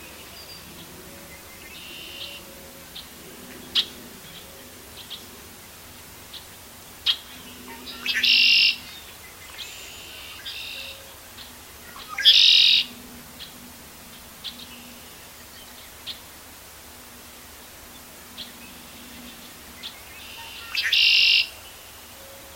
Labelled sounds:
Red-winged Blackbird (Agelaius phoeniceus)